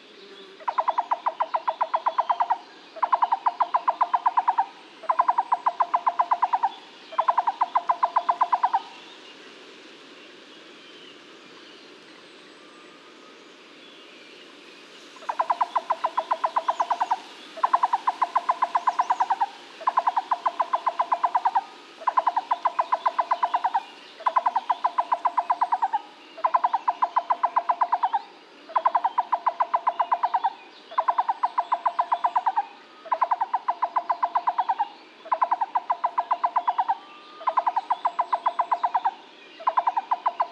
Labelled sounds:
Chinese Barbet (Psilopogon faber)
- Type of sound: song